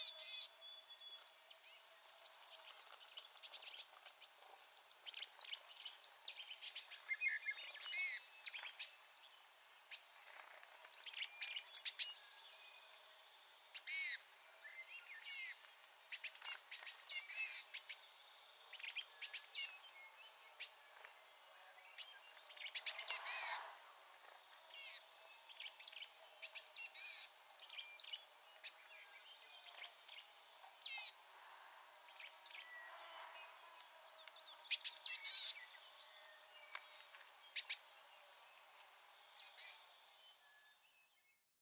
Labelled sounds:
Boreal Chickadee (Poecile hudsonicus)
- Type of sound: call